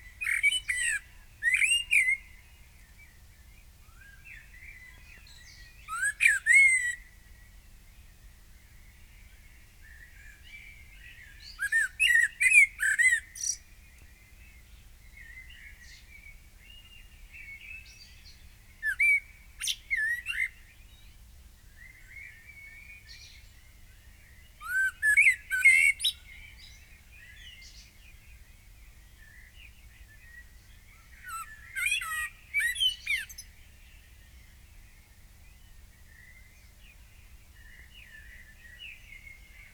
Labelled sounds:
Common Blackbird (Turdus merula)
- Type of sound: song